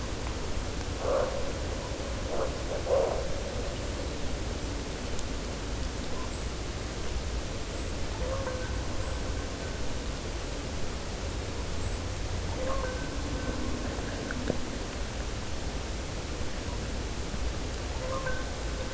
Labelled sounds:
Ural Owl (Strix uralensis)
- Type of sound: call